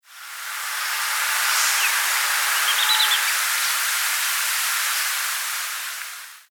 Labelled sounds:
Blue-headed Sapphire (Chrysuronia grayi)
- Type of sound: call, feeding calls
- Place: Imbabura: 13 km N Salinas, Ecuador
- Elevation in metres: 1540
- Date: 2012-02-26